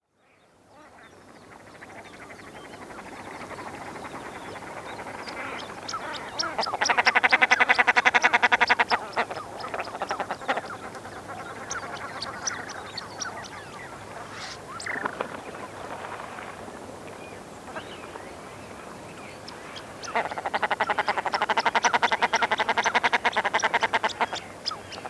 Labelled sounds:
Common Shelduck (Tadorna tadorna)
- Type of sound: call
- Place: Kruibeke, Oost-Vlaanderen, Vlaanderen, Belgium
- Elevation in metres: 0
- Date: 2020-03-19 14:00
- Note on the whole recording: Several pairs interacting with each other